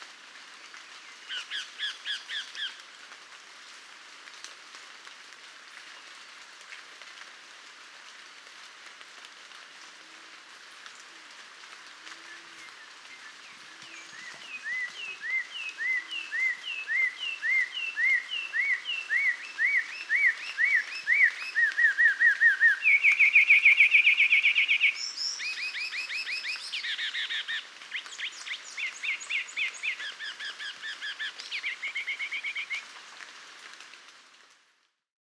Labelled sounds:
Carmiol's Tanager (Chlorothraupis carmioli)
- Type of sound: song